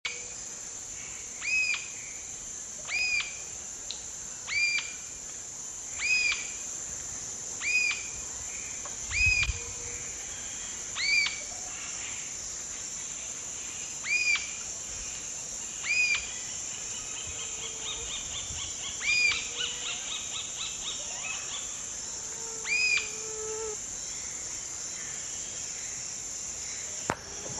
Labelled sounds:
White-chinned Jacamar (Galbula tombacea)
- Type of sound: call
- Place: Yasuni Island, nr Explornapo Lodge. Napo River, Peru
- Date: 2006-02-15
- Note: long series of evenly spaced calls